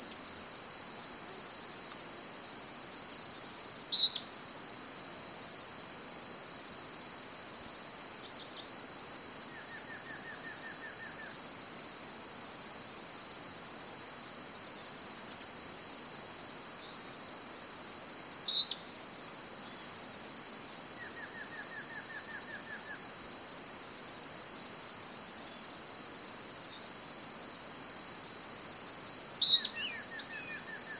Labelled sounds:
Greenish Elaenia (Myiopagis viridicata)
- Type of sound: call, song
- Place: General Obligado, Santa Fe, Argentina
- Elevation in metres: 60
- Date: 2020-02-24 08:30
- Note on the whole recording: Upper stratum in an austro-brasilian transicional forest in the Humid Chaco ecorregión